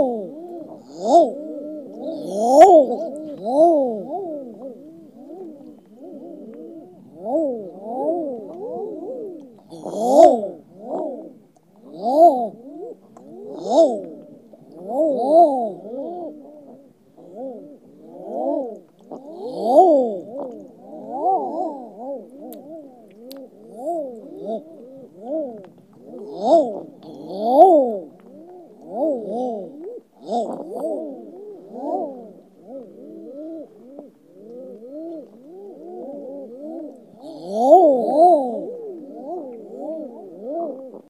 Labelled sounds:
Common Eider (Somateria mollissima)